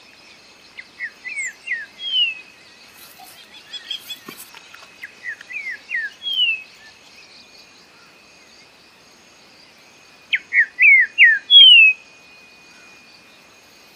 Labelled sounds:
Blue-grey Saltator (Saltator coerulescens)
- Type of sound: song
- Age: adult
- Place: Piscicultura - Goiânia, Goiânia, Goiás, Brazil
- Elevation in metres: 700
- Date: 2020-10-17 9:10